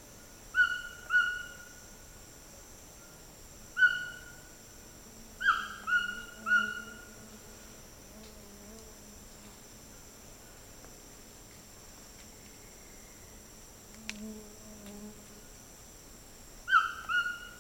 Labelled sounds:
White-throated Toucan (Ramphastos tucanus)
- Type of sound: song